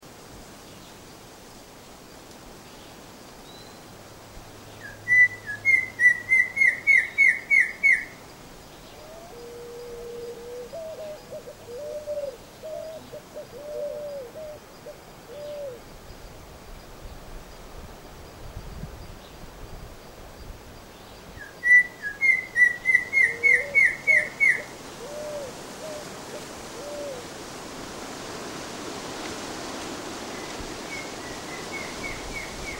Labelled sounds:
White-browed Antpitta (Hylopezus ochroleucus)
- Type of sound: song
- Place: Caetité, state of Bahia, 5 Km south from Brejinho das Ametistas, Brazil
- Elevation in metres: 950
- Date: 2014-01-18 09:30